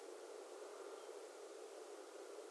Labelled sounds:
Little Ringed Plover (Charadrius dubius)
- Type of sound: nocturnal flight call
- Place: Avignon, Vaucluse, Provence-Alpes-Côte d'Azur, France
- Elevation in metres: 20
- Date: 2020-04-09 02:07